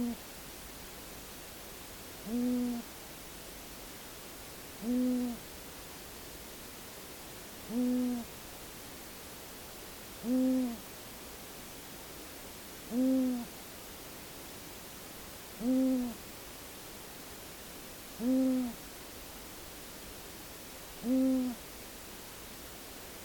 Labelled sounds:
Long-eared Owl (Asio otus)